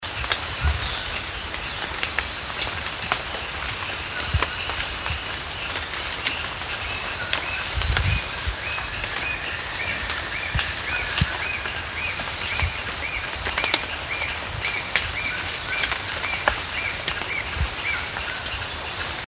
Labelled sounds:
Brown Nunlet (Nonnula brunnea)
- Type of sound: song
- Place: Orellana: 'Maxus' road km 37 (27 km SSE Pompeya), Ecuador
- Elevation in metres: 250
- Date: 1994-10-29 17:20